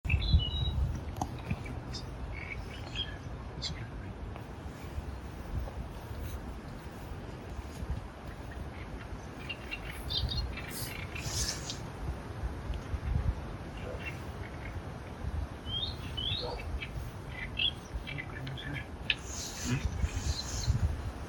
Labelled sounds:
Great Reed Warbler (Acrocephalus arundinaceus)
- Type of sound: song, subsong
- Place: Itchen Navigation Path, Hampshire, England, United Kingdom
- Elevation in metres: 10
- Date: 2021-05-23 13:00